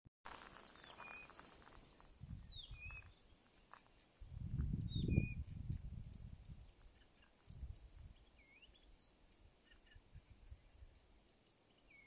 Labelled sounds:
Blyth's Reed Warbler (Acrocephalus dumetorum)
- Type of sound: subsong
- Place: Halshöga, Linköping Municipality, Östergötlands län, Sweden
- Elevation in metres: 80
- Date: 2020-06-15 16:30